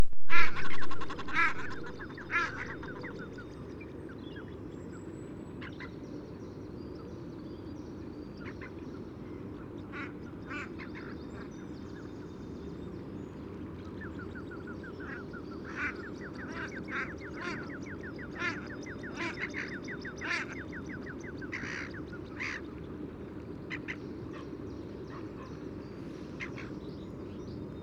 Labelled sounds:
Common Shelduck (Tadorna tadorna)
- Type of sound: call, flight call
- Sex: female, male
- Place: Fareham District (near Warsash), Hampshire, England, United Kingdom
- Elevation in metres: 0
- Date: 2014-03-31 08:37
- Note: Shelduck pair flying in ... high pass filter used ... parabolic ... background noise